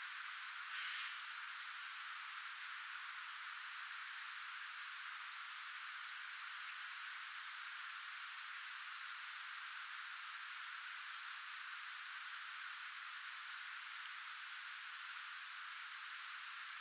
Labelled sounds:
Eurasian Jay (Garrulus glandarius)
- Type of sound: call